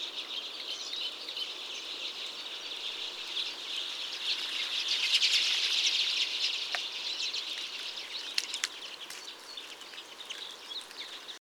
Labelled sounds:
Common Redpoll (Acanthis flammea)
- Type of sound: flight call
- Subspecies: ssp
- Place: Werdauer Forst, Sachsen, Germany
- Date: 2018-02-02